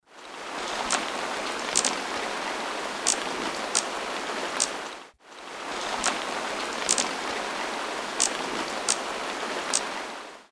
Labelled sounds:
Purple-backed Thornbill (Ramphomicron microrhynchum)
- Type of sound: call, calls
- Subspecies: microrhynchum
- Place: Pichincha: Yanacocha, Volcán Pichincha, Ecuador
- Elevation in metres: 3500